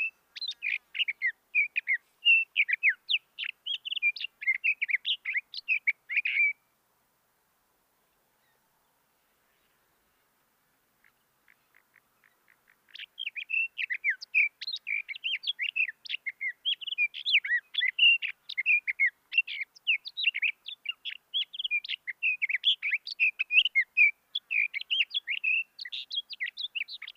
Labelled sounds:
Sage Thrasher (Oreoscoptes montanus)
- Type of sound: song